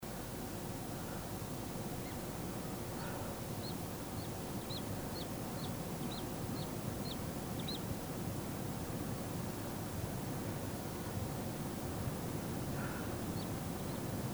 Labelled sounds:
Peruvian Sierra Finch (Phrygilus punensis)
- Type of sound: song
- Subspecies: chloronotus
- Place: Lima: near Pueblo Quichas north of Oyón, Peru
- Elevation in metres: 3980
- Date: 1987-02-24
- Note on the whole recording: Ref. tape 2A 187-199, 232-253